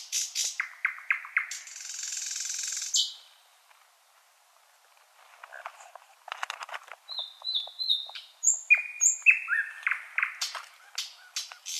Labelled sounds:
Thrush Nightingale (Luscinia luscinia)
- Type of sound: song